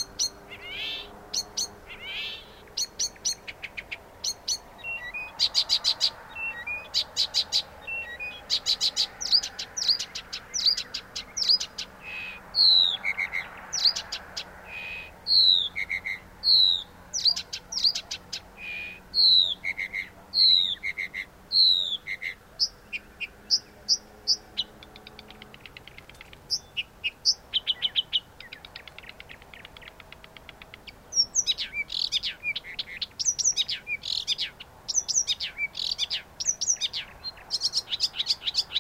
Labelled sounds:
Blyth's Reed Warbler (Acrocephalus dumetorum)
- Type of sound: song